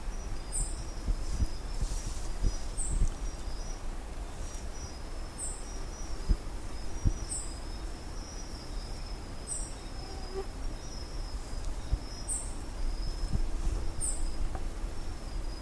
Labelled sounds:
Blue Dacnis (Dacnis cayana)
- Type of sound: call
- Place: Macaé, Rio de Janeiro, Brazil
- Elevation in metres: 10
- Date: 2012-09-27 16:30